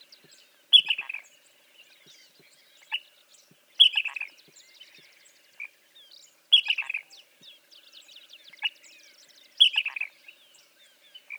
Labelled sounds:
Ash-throated Flycatcher (Myiarchus cinerascens)
- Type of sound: dawn song